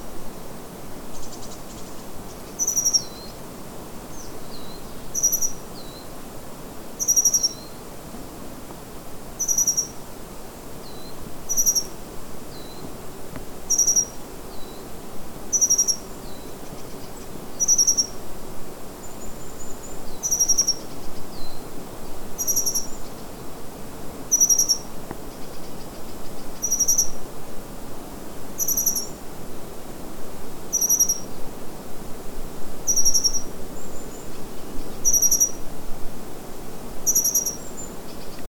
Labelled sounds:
Siberian Accentor (Prunella montanella)
- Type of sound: call